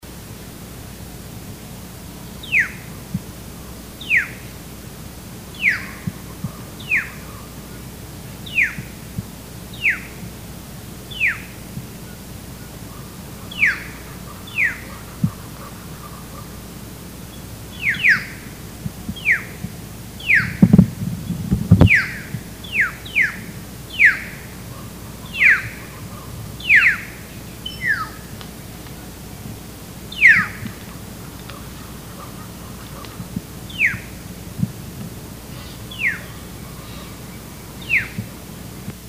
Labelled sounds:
Cayenne Jay (Cyanocorax cayanus)
- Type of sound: call
- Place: left bank of the Amazon River, Prainha, Pará state, Brazil
- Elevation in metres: 70
- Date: 2008-12-13 7:13